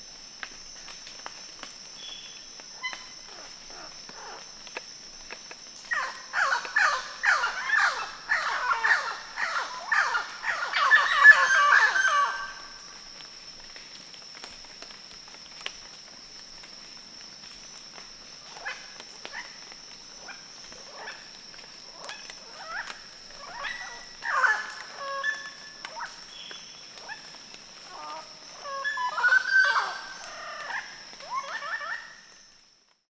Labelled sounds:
Red-browed Amazon (Amazona rhodocorytha)
- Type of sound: canto